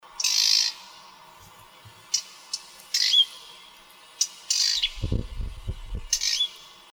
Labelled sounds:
Blyth's Reed Warbler (Acrocephalus dumetorum)
- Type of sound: alarm call
- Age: juvenile
- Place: Boberg, Säter Municipality, Dalarnas län, Sweden
- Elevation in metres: 120
- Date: 2019-07-15 20:30
- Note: A juvenile BRW warned with the scraping warning sound at a short distance, sometimes with a polysyllabic squeaky sound. The adult birds warned with hard sharp"check" and the scraping sound also. The young birds were about two weeks old, in the midst of their moult and responded on playback